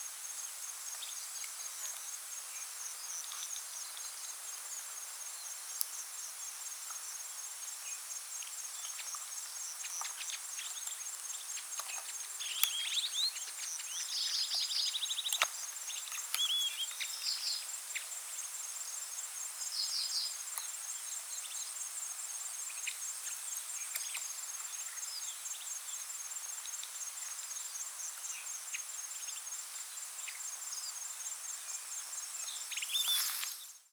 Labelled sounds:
Long-tailed Minivet (Pericrocotus ethologus)
- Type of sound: call
- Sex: female, male
- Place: Mae Ai, Mae Ai District, Chiang Mai, Thailand
- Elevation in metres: 440
- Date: 2021-12-25 17:30